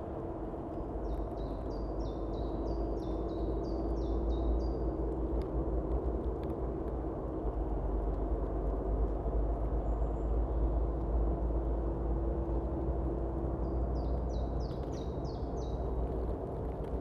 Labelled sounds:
Common Chiffchaff (Phylloscopus collybita)
- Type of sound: song
- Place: Davydiv, Pustomytivs'kyi district, L'vivs'ka oblast, Ukraine
- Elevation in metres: 340
- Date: 2021-04-26 13:30